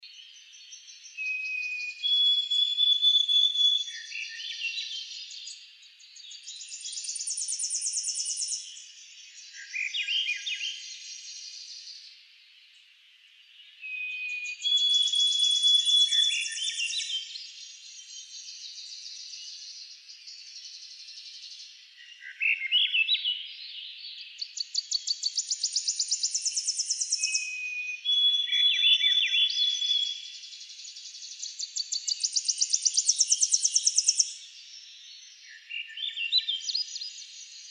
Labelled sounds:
White-throated Sparrow (Zonotrichia albicollis)
- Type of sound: song
- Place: Luyben Mainline Access Road, Liard Highway, British Columbia, Canada
- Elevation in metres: 600
- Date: 2014-06-16 12:24
- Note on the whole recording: Individual No 2 recorded at this location; singing from inside a willow thicket